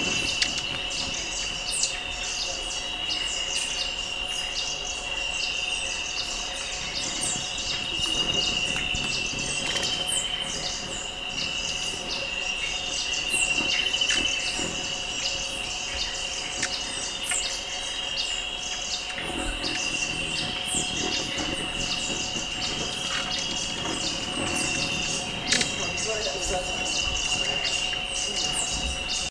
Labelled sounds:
Crowned Woodnymph (Thalurania colombica)
- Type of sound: song